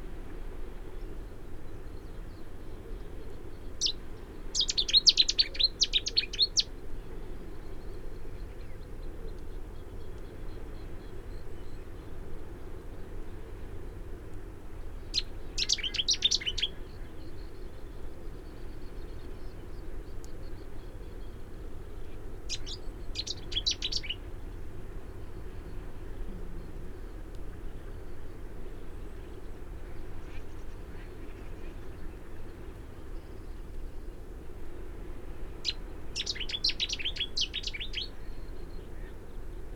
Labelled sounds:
Cetti's Warbler (Cettia cetti)
- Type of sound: song